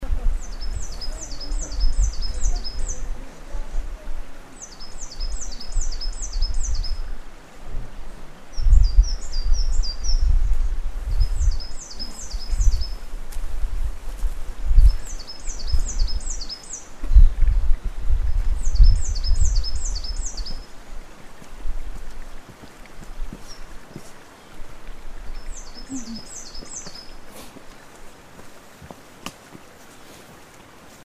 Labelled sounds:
Coal Tit (Periparus ater)
- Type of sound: song
- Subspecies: ptilosus
- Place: Shiratani Unsuikyo, Yakushima, Japan
- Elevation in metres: 750
- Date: 2015-03-24 13:29